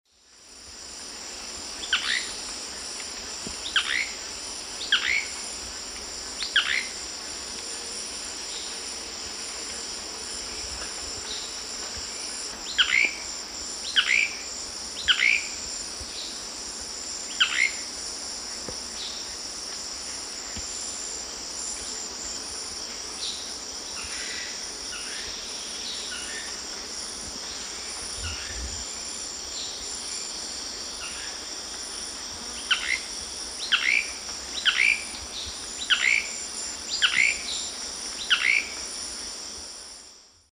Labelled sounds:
Blue-crowned Manakin (Lepidothrix coronata)
- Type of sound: song at lek, males
- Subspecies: coronata
- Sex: male
- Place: Sucumbíos: 'La Selva Jungle Lodge', n bank Río Napo, Ecuador
- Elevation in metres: 220
- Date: 1994-10-12